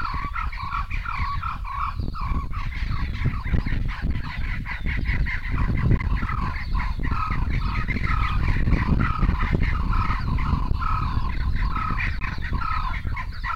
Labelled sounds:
Blue-winged Kookaburra (Dacelo leachii)